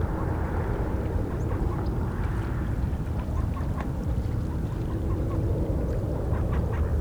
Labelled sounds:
Bufflehead (Bucephala albeola)
- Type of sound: call
- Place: Sandy Hook, Monmouth Co., NJ, United States
- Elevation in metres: 0
- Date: 2022-12-02 08:00